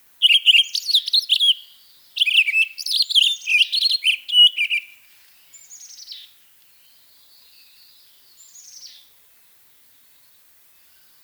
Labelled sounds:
Townsend's Solitaire (Myadestes townsendi)
- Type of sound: dawn song